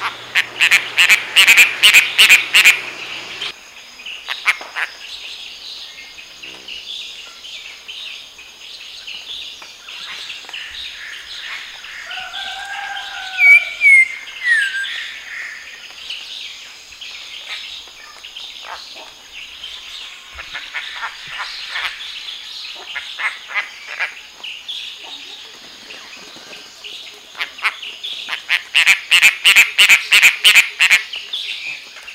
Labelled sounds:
Broad-billed Roller (Eurystomus glaucurus)
- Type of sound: call